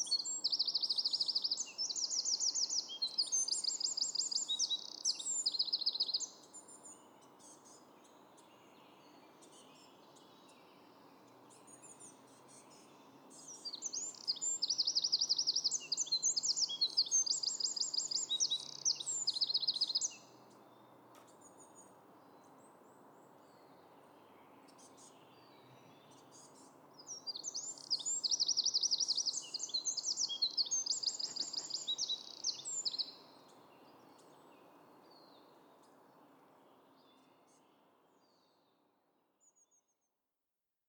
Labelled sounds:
Eurasian Wren (Troglodytes troglodytes)
- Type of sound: song